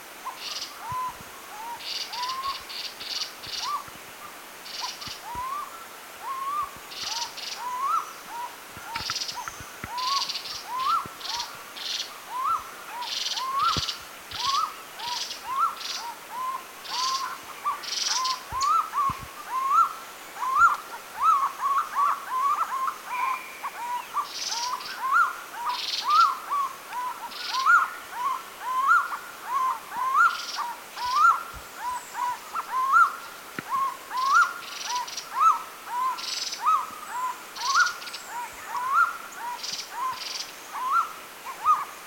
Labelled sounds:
Striated Laughingthrush (Grammatoptila striata)
- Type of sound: call
- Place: below Lama Camp, north slope, India
- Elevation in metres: 2100
- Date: 2017-03-02 06:30
- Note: Along the road on north slope at km 12 marker, below the camp